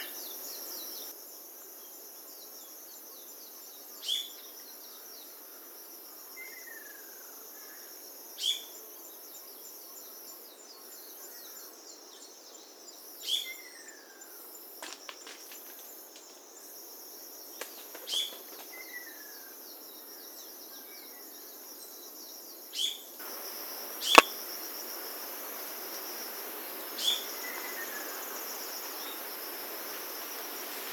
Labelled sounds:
Brown-eared Bulbul (Hypsipetes amaurotis)
- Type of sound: call